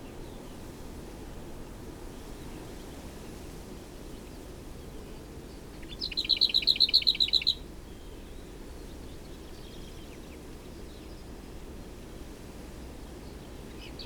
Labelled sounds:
Lesser Whitethroat (Curruca curruca)
- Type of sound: song